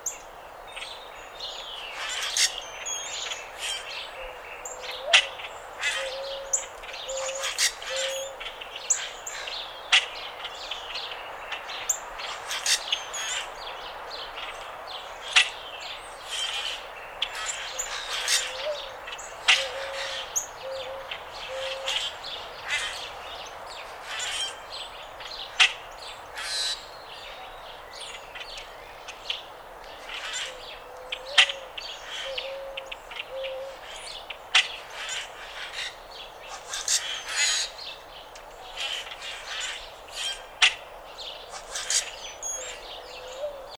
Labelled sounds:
Common Grackle (Quiscalus quiscula)
- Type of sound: song